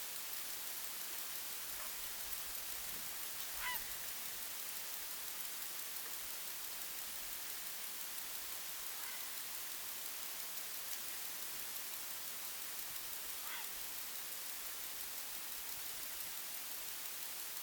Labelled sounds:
Grey Heron (Ardea cinerea)
- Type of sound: flight call
- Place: Bielefeld, Sieben Hügel (near Bielefeld), Detmold, Nordrhein-Westfalen, Germany
- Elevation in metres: 140
- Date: 2020-09-17 03:28
- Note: Audiomoth v.1.1.0 Amplification +6.2db